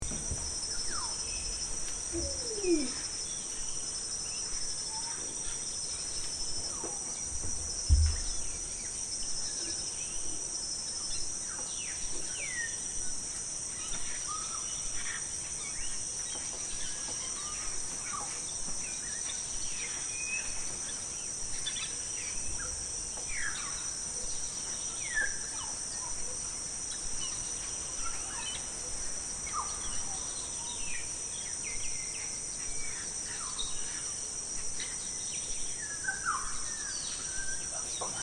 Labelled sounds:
Grey Parrot (Psittacus erithacus)
- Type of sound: song
- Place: Lobeke National Park, Gran Savanna, platform, Cameroon
- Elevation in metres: 400
- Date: 2019-03-14 16:30